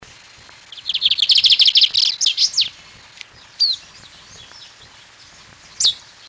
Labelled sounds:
Lined Seedeater (Sporophila lineola)
- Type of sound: call, song
- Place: Cunha. Sítio Paraitinga, Brazil
- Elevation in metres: 850
- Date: 1999-02-21 12:00
- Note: Farmland